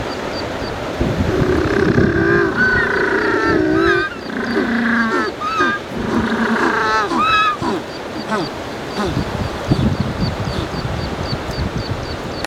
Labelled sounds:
African Penguin (Spheniscus demersus)
- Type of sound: call
- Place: Betty's Bay, Overberg District Municipality, Western Cape, South Africa
- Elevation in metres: 0
- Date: 2015-07-04 11:00
- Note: A single call sequence given by adults from within a nest